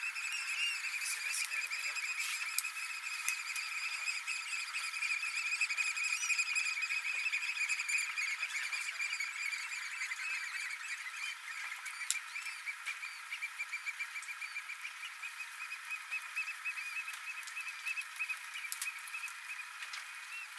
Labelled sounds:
American Oystercatcher (Haematopus palliatus)
- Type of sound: call
- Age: adult, uncertain
- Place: Topolobampo, Ahome, Sinaloa, Mexico
- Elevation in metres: 40
- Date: 2020-01-09 09:00
- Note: motorola G5 plus y app recforge ll